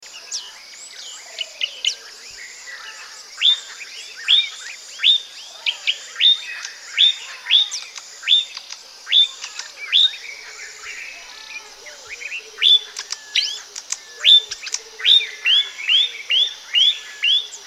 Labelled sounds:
Red-faced Cisticola (Cisticola erythrops)
- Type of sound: call, song
- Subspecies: nyasa
- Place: Liwonde NP southern area, Machinga, Southern Region, Malawi
- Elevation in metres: 480
- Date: 2015-12-06 06:00